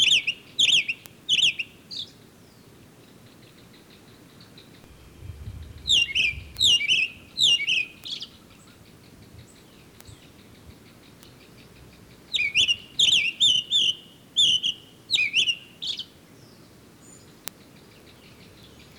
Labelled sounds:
Plumbeous-backed Thrush (Turdus reevei)
- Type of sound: song